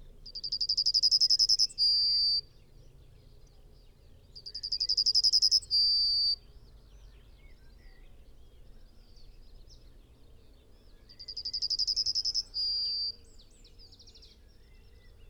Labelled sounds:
Yellowhammer (Emberiza citrinella)
- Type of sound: song